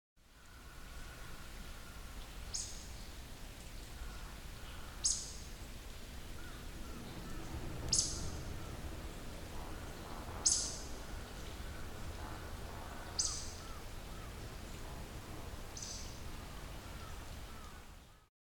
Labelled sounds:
Eurasian Woodcock (Scolopax rusticola)
- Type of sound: flight call
- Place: Ōiso-machi, Kanagawa-ken, Japan
- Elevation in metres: 100
- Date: 2015-04-04 05:00
- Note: This sound isn't modified excepting fade-in and fade-out. The sound was recorded using a hand-made binaural microphone. An Eurasian Woodcock (Scolopax rusticola) was flying with calls at 05:04 in the dark before sunrise at 05:25